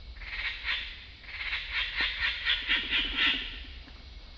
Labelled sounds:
Bornean Black Magpie (Platysmurus aterrimus)
- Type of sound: call
- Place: Rainforest Discovery Center, Sepilok, Sabah, Borneo, Malaysia
- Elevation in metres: 20
- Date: 2022-09-12 08:41